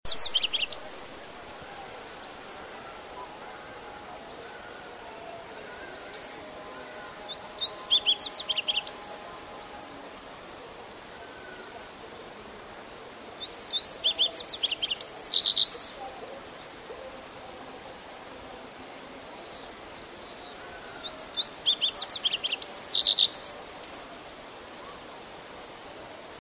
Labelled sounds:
Streaky Seedeater (Crithagra striolata)
- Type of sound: Song
- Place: Addis Ababa, Ethiopia
- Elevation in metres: 2328
- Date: 2010-01-20